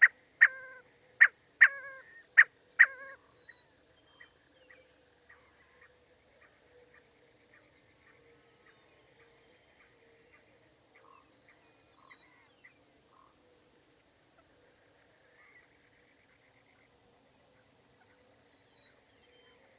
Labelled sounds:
Scaled Quail (Callipepla squamata)